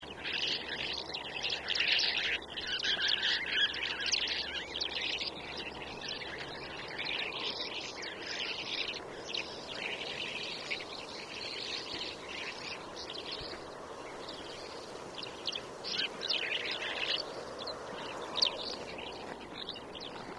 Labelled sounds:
Calandra Lark (Melanocorypha calandra)
- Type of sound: flight call
- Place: Alfés, el Segrià, Catalunya, Spain
- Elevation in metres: 220
- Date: 2021-01-02 12:00